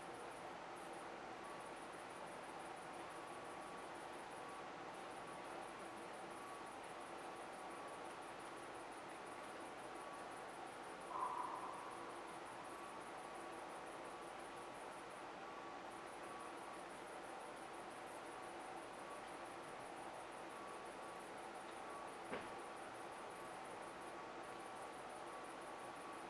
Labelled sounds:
Eurasian Bittern (Botaurus stellaris)
- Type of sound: flight call